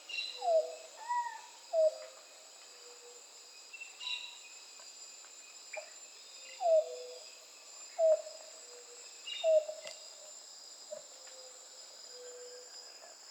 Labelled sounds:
Amazonian Antpitta (Hylopezus berlepschi)
- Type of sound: song